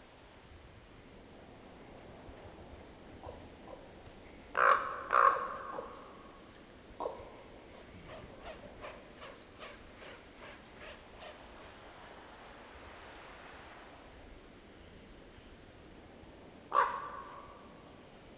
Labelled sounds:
Northern Raven (Corvus corax)